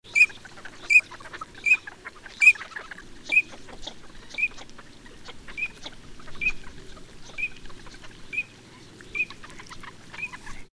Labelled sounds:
Eurasian Teal (Anas crecca)
- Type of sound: call
- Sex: male
- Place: Nowy Złaków, Łowicz County, Łódź Voivodeship, Poland
- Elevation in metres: 80
- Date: 2014-04-13 17:00